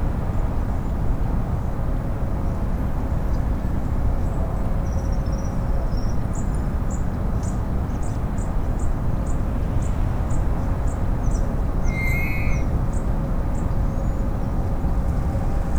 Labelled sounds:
Varied Thrush (Ixoreus naevius)
- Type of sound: song